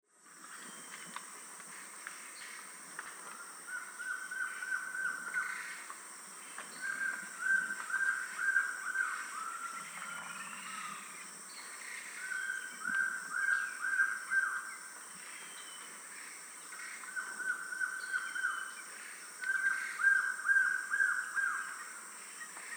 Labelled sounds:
Collared Trogon (Trogon collaris)
- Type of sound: song
- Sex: female, male
- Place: ARCC, Madre de Dios, Peru
- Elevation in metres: 240
- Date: 2013-02-27 10:29